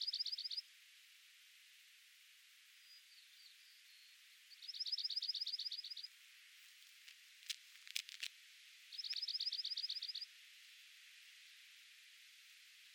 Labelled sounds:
Dark-eyed Junco (Junco hyemalis)
- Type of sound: song